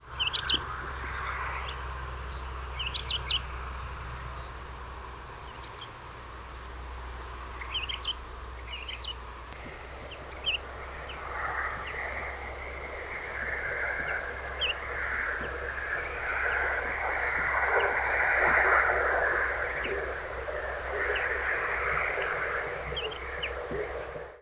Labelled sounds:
Woodlark (Lullula arborea)
- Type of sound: call, flight call
- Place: Kisa, Kinda Municipality, Östergötlands län, Sweden
- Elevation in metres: 120
- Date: 2021-09-21 10:30
- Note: Spliced